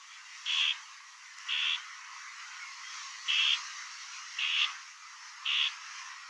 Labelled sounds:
Common Whitethroat (Curruca communis)
- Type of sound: alarm call
- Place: Utrecht, Utrecht, Utrecht, Netherlands
- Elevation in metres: 0
- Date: 2018-04-24 12:56